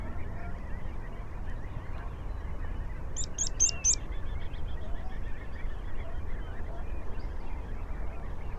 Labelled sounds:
European Rock Pipit (Anthus petrosus)
- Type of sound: flight call
- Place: Blackrock, Louth, County Louth, Ireland
- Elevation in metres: 10
- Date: 2021-12-27 10:30